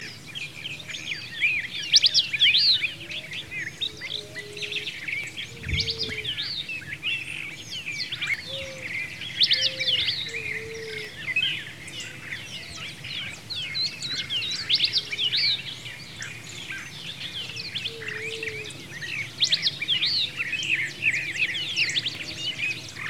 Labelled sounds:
White-eyed Vireo (Vireo griseus)
- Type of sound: song
- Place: Laguna Atascosa, TX, United States
- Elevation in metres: 0
- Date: 2000-06-11 08:00
- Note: ID certainty 80%. (Archiv. tape 105 side B track 24 seq. A)